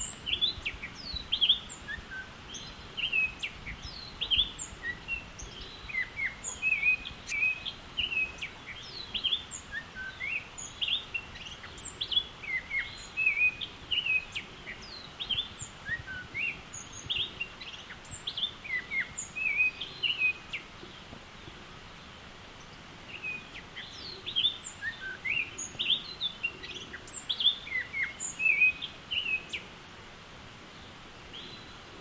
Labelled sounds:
Orange Ground Thrush (Geokichla gurneyi)
- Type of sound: song
- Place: Amahlathi Local Municipality (near Stutterheim), Amatole, Eastern Cape, South Africa
- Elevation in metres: 1200
- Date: 2015-08-22 09:30
- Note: Bird singing from lower branches of a tree in a forest near a stream